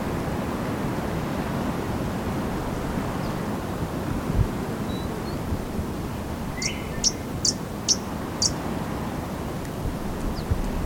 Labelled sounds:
Sparkling Violetear (Colibri coruscans)
- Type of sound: song